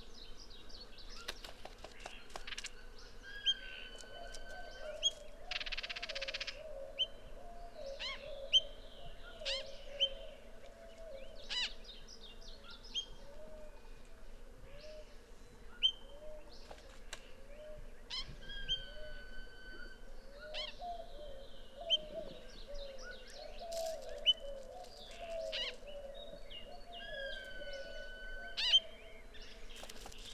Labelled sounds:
Streak-backed Oriole (Icterus pustulatus)
- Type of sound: call